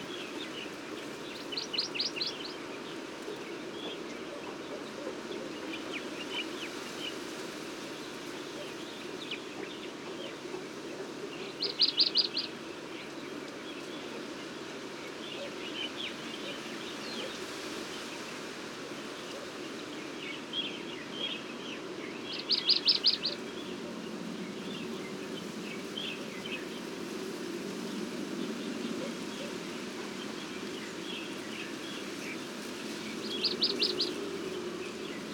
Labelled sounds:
Dusky Warbler (Phylloscopus fuscatus)
- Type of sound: song